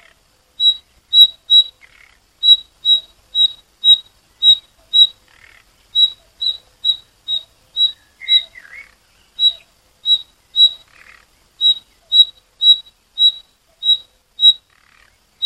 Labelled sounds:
Common Nightingale (Luscinia megarhynchos)
- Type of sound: call